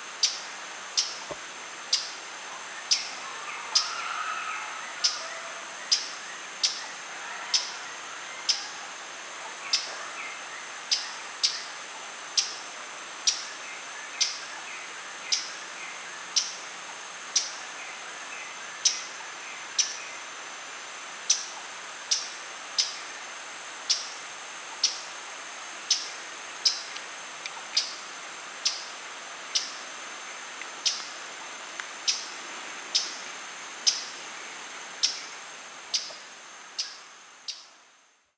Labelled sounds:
Spectacled Spiderhunter (Arachnothera flavigaster)
- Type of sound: begging call